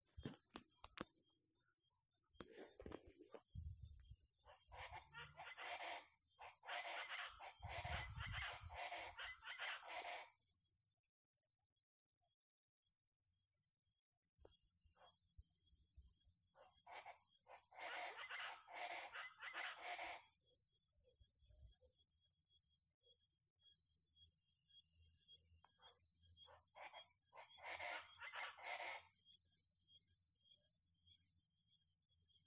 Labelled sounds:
Colombian Chachalaca (Ortalis columbiana)
- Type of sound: call
- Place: Riosucio, Caldas, Colombia
- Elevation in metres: 2000
- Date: 2020-06-11 06:00